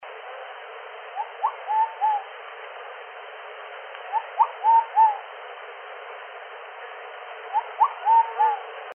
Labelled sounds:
Ruddy Pigeon (Patagioenas subvinacea)
- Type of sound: song
- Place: Morelia, Caquetá, Colombia
- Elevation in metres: 260
- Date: 2020-09-26 14:30